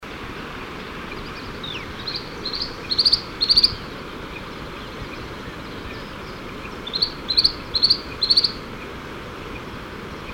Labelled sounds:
White-chinned Thistletail (Asthenes fuliginosa)
- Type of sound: song, alternate song
- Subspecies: fumigata
- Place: Carchi: Aguas Hediondas, Páramo El Angel, Ecuador
- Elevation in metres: 3600
- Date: 1991-11-21 06:01